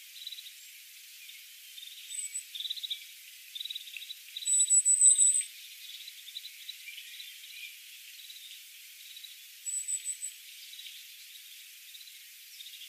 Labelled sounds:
Common Firecrest (Regulus ignicapilla)